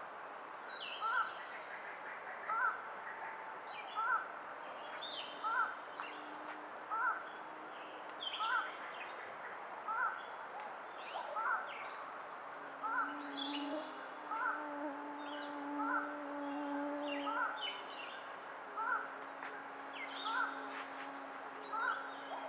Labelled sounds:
Highland Tinamou (Nothocercus bonapartei)
- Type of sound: song